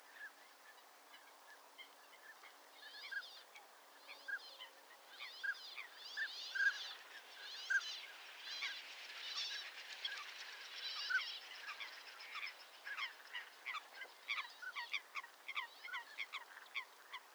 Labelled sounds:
Northern Pintail (Anas acuta)
- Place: Sainte-Gemmes-sur-Loire, Maine-et-Loire, Pays de la Loire, France
- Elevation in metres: 20
- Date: 2021-03-21 05:30